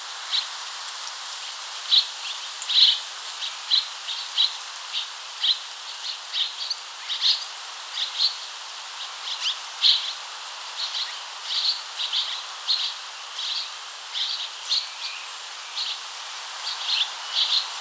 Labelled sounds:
Red-rumped Swallow (Cecropis daurica)